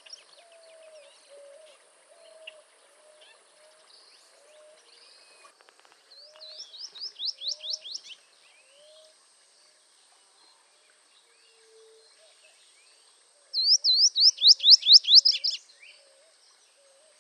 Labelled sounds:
Cinnamon-rumped Seedeater (Sporophila torqueola)
- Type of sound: song